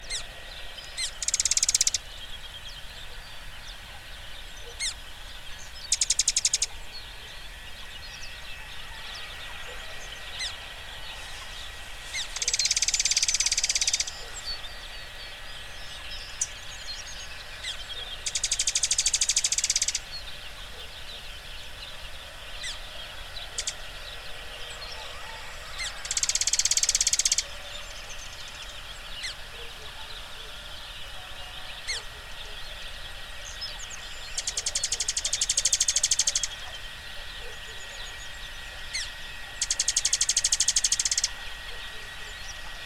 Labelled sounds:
Striped Sparrow (Oriturus superciliosus)